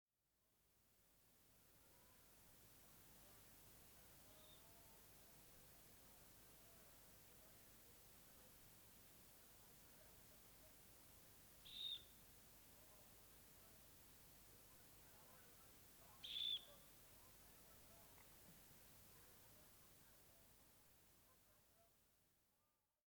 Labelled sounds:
Dunlin (Calidris alpina)
- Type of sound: nocturnal flight call
- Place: Rùm, Highland Council, Scotland, United Kingdom
- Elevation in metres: 10
- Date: 2021-08-28 03:10